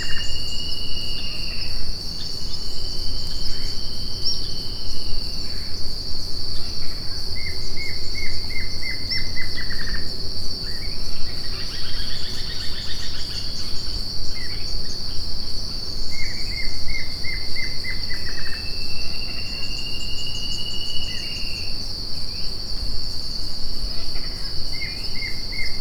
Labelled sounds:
Plain Antvireo (Dysithamnus mentalis)
- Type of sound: song